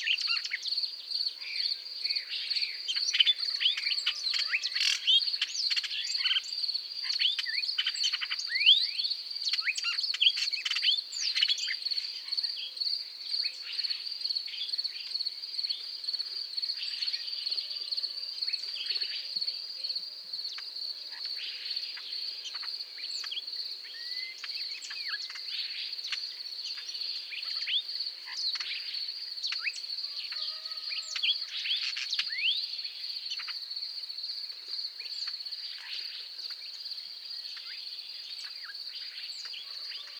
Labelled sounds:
Hooded Oriole (Icterus cucullatus)